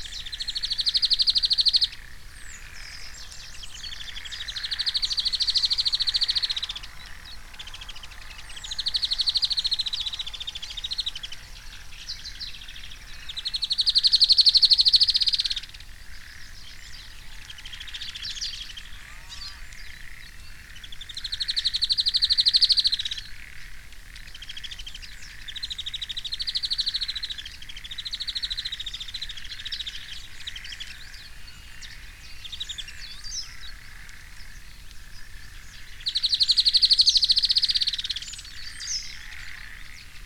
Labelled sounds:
Long-tailed Cinclodes (Cinclodes pabsti)
- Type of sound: ID certainty 100%. (Archiv. tape 380 side A track 17 seq. A)